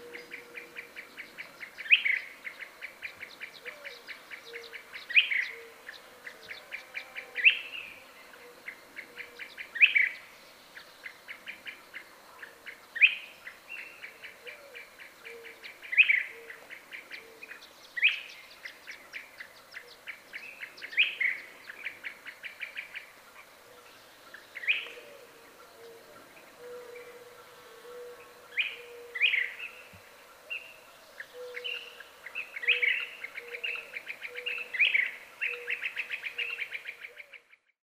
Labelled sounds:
Brown-crested Flycatcher (Myiarchus tyrannulus)
- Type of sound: call